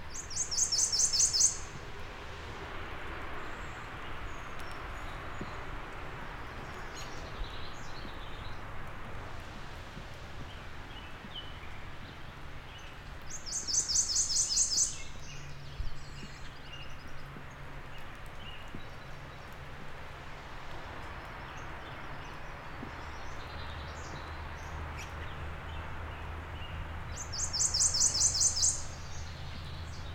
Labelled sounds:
Prothonotary Warbler (Protonotaria citrea)
- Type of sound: song